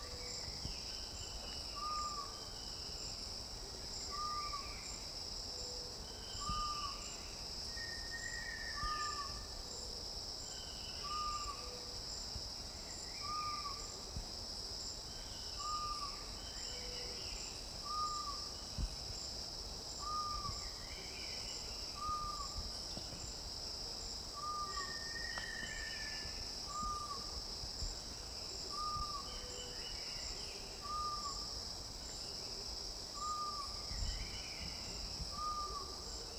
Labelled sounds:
Tawny-faced Quail (Rhynchortyx cinctus)
- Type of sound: song